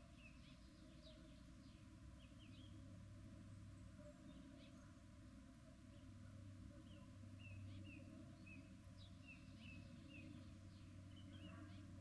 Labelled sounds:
Song Thrush (Turdus philomelos)
- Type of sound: song